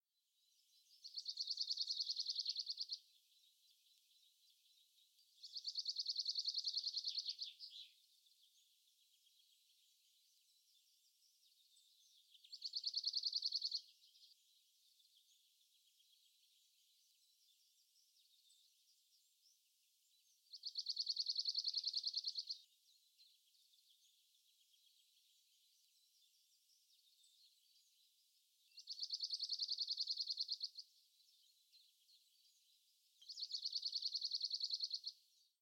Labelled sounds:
Cirl Bunting (Emberiza cirlus)
- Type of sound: song
- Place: Perros-Guirec, Côtes-d'Armor, Bretagne, France
- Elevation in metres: 80
- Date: 2016-04-06 07:40